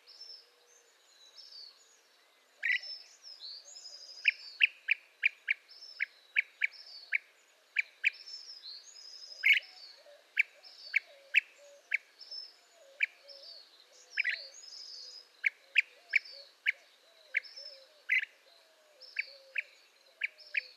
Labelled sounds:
Brown-crested Flycatcher (Myiarchus tyrannulus)